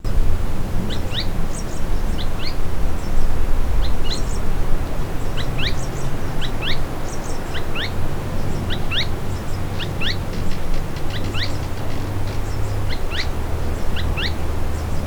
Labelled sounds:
Azara's Spinetail (Synallaxis azarae)
- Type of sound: song
- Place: Vereda Monte y Pinal, Pauna, Boyacá, Colombia
- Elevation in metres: 2900
- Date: 2019-06-22 08:58